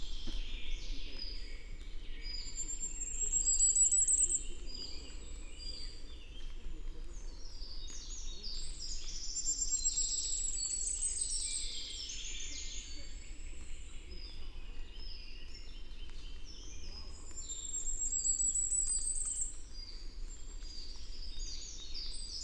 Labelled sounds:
Common Firecrest (Regulus ignicapilla)
- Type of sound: call, song
- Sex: male
- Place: Bialowieza Forest, Poland
- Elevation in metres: 160
- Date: 2014-05-13 07:09
- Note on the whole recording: Firecrest song and calls close to nest ... not filtered ... parabolic ... voices